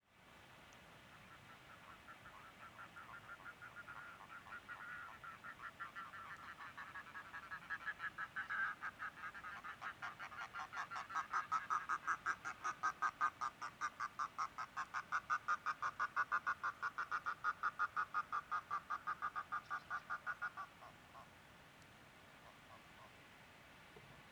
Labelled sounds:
Red-throated Loon (Gavia stellata)
- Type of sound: flight call
- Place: Kvaløyvågen, Tromsø, Troms og Finnmark, Norway
- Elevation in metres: 10
- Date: 2023-05-13 04:30